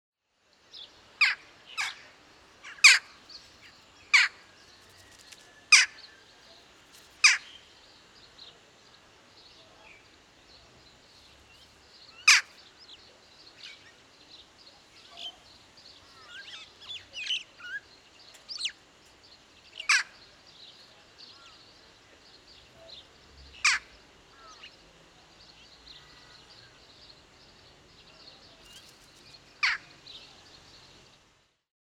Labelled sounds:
Western Jackdaw (Coloeus monedula)